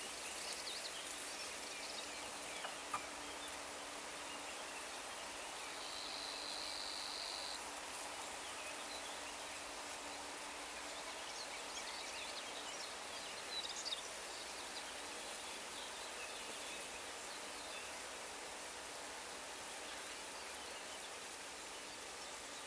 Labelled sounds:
Savi's Warbler (Locustella luscinioides)